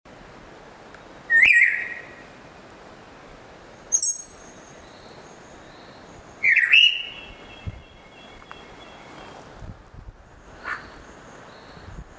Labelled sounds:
Amami Thrush (Zoothera major)
- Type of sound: song
- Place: Mt Yuwan Junction, Amami, Japan
- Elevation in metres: 400
- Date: 2017-03-07 05:30